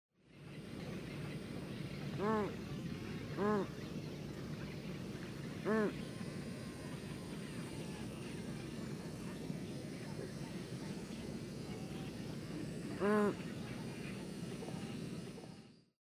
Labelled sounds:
American White Ibis (Eudocimus albus)
- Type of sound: call
- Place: Viera Wetlands, Florida, United States
- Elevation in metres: 10
- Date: 2013-06-27 10:23
- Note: lone bird called from ground by marsh